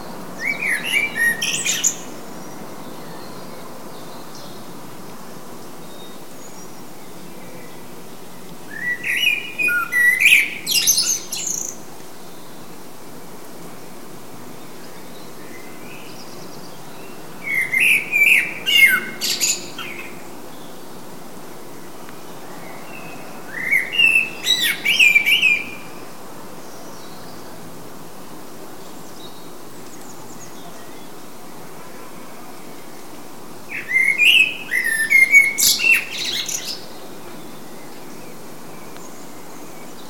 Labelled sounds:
Common Blackbird (Turdus merula)
- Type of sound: song